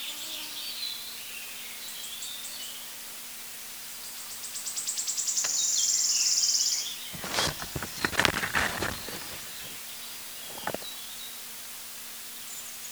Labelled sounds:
Wood Warbler (Phylloscopus sibilatrix)
- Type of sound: alternate song and song